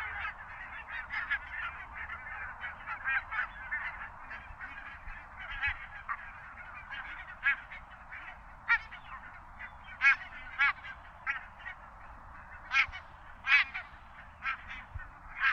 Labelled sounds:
Barnacle Goose (Branta leucopsis)
- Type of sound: call